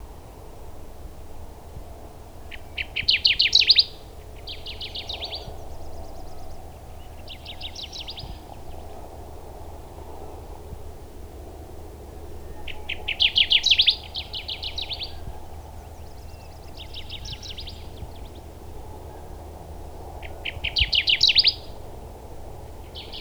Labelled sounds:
Kirtland's Warbler (Setophaga kirtlandii)
- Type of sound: song
- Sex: male
- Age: adult
- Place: South Branch Township (near Roscommon), Crawford County, Michigan, United States
- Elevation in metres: 360
- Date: 2023-05-26 07:30
- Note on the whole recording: File prep: Trimmed and amplified in ocenaudio; no other modifications. Habitat: The Jack Pines on this sandy unpaved road were mostly taller than us (I'm 5'5" tall; my partner is 5'11"), standing 7 to 10 feet tall, with other younger Jack Pines standing about chest high. Behavior: On territory, perched up and signing. Weather: Clear skies, sunny, low 60s °F, no wind. Other: According to a U.S. forest ranger, this location's habitat was at the edge of an 8,500-acre wildfire in May 2010